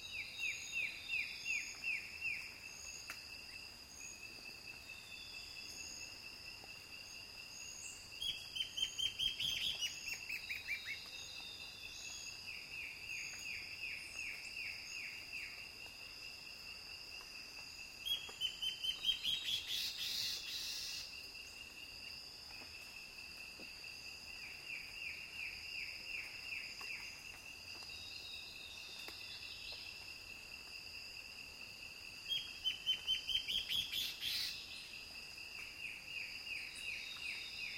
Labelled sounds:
Guianan Warbling Antbird (Hypocnemis cantator)
- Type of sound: song